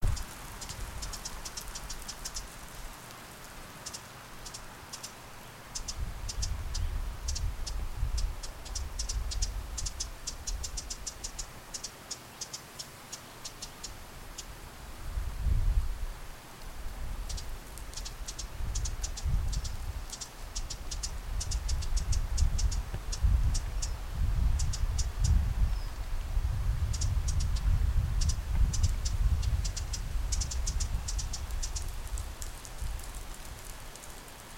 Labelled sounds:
Ruby-crowned Kinglet (Corthylio calendula)
- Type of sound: call
- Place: Sugar Land, Fort Bend County, Texas, United States
- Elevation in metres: 20
- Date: 2015-03-25 17:44